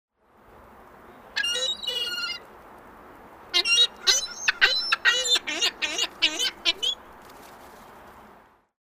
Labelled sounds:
California Gull (Larus californicus)
- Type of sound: call
- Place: J Street Marina, Chula Vista, San Diego Co, California, United States
- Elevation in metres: 0
- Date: 2017-02-07 11:54
- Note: winter adult